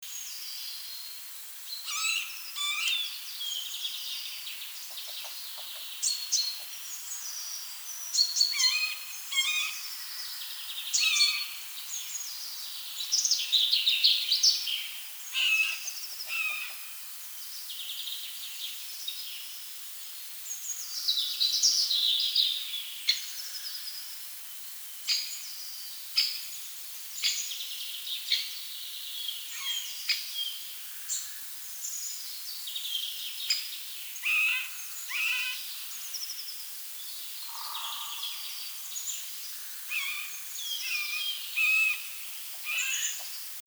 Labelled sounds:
Middle Spotted Woodpecker (Dendrocoptes medius)
- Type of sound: song
- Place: NSG Seeholz (near Dießen am Ammersee), Landsberg/L., Oberbayern, Bayern, Germany
- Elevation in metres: 550
- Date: 2017-02-19 09:09
- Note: The Seeholz is a little protected wood near Ammersee with big old oaks, so a lot of different spesies of Woodpeckers are living there